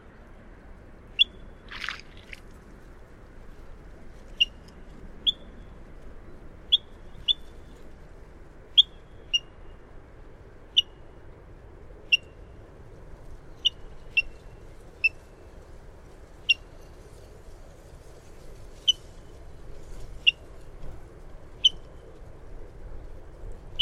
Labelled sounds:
Little Grebe (Tachybaptus ruficollis)